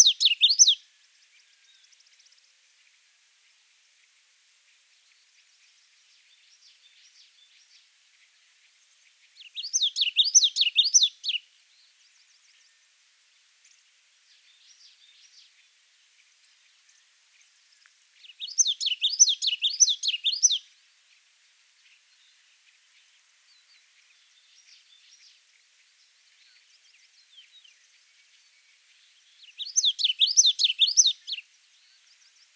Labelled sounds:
Common Yellowthroat (Geothlypis trichas)
- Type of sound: song